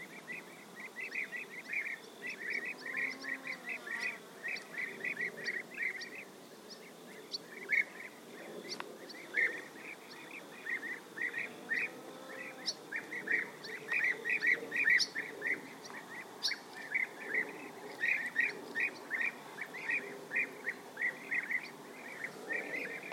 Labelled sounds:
European Bee-eater (Merops apiaster)
- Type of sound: call
- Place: Batumi, Adjara, Georgia
- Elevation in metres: 200
- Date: 2014-08-07 06:00